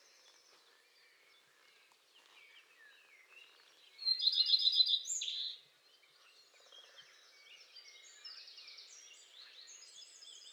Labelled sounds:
Common Redstart (Phoenicurus phoenicurus)
- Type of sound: song